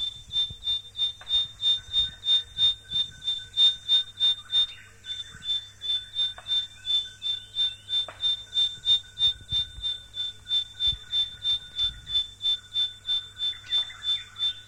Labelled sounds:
Red-cheeked Wattle-eye (Platysteira blissetti)
- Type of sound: song